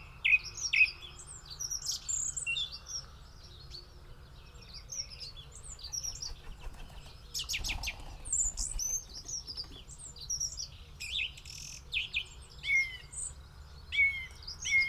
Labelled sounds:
Song Thrush (Turdus philomelos)
- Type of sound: song